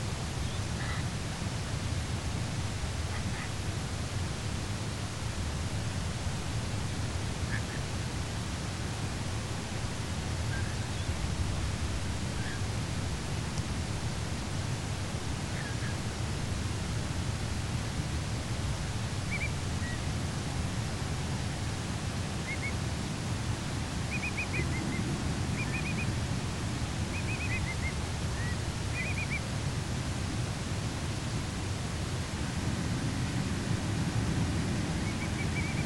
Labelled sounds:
Eurasian Whimbrel (Numenius phaeopus)
- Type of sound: nocturnal flight call